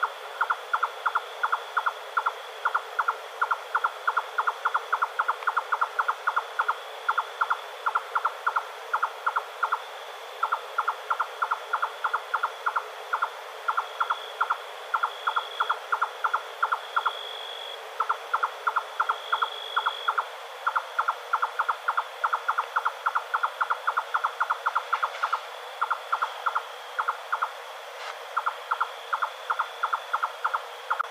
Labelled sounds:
Red-necked Nightjar (Caprimulgus ruficollis)
- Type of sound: song